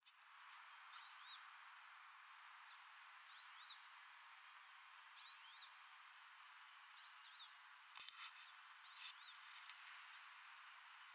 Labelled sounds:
Pine Siskin (Spinus pinus)
- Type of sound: call, song
- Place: Oakbourne Park, Chester, Pennsylvania, United States
- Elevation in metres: 130
- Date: 2012-12-15 12:00
- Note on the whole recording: Small flock in ornamental trees (evergreens and deciduous) around mansion at Oakbourne Park. Irruption year